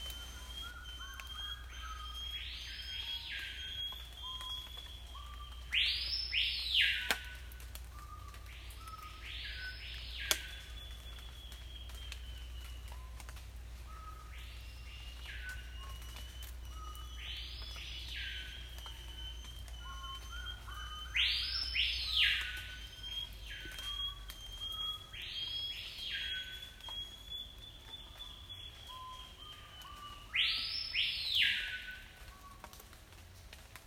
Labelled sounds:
Banded Antbird (Dichrozona cincta)
- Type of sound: song
- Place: Centro de Investigación y Conservación de Río Los Amigos (CICRA), Peru
- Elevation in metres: 260
- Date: 2018-07-22 08:00